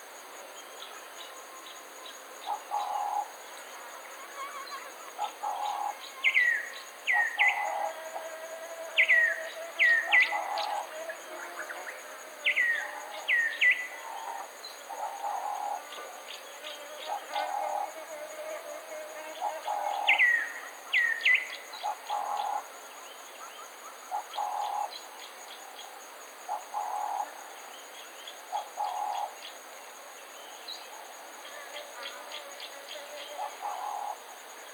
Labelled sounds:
Ring-necked Dove (Streptopelia capicola)
- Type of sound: song